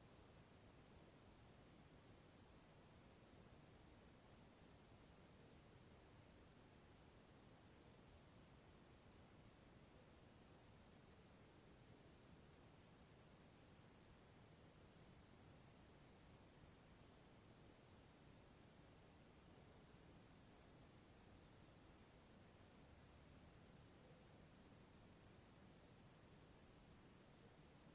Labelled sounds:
Ural Owl (Strix uralensis)
- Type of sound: song